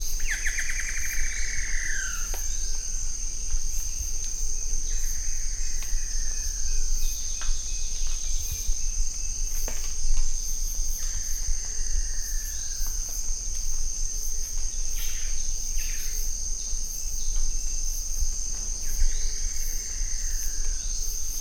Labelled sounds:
Common Paradise Kingfisher (Tanysiptera galatea)
- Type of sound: song
- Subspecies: obiensis
- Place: Obi, Indonesia
- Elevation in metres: 30
- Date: 2016-10-01